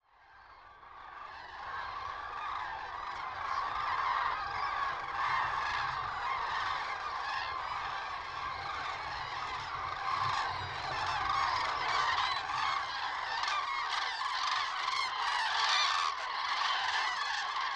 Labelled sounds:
Common Crane (Grus grus)
- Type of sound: call, flight call
- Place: Vega de Toledo (near La Puebla de Montalbán), Toledo, Castile-La Mancha, Spain
- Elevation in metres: 420
- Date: 2023-11-23 12:00
- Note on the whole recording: Thousands of cranes fly to the feeder